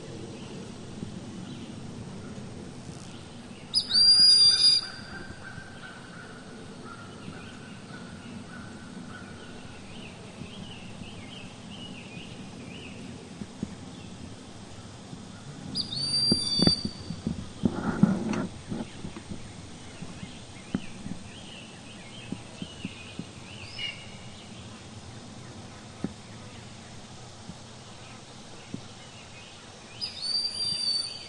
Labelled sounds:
Broad-winged Hawk (Buteo platypterus)